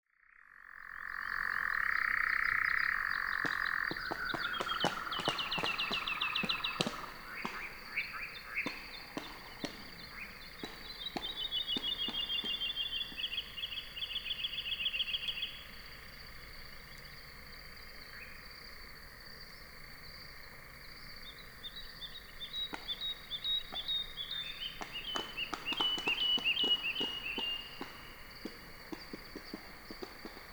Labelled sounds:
European Nightjar (Caprimulgus europaeus)
- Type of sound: alarm call, flight call, wings
- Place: Gmina Stary Brus (near Kołacze), włodawski, lubelskie, Poland
- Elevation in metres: 160
- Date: 2020-06-07 0:30